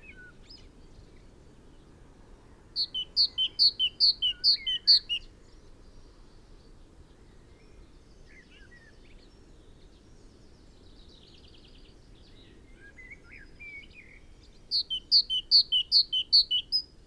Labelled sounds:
Great Tit (Parus major)